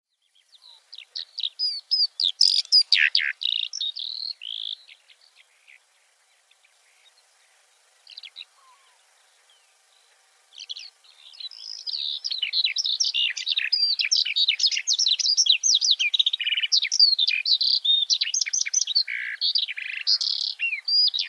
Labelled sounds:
Eurasian Skylark (Alauda arvensis)
- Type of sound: call, song
- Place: Coastal meadows near Põgari-Sassi, Estonia
- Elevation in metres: 0
- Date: 2018-05-21 17:36
- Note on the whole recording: Recorded from webcam coastal meadows Põgari-Sassi, Estonia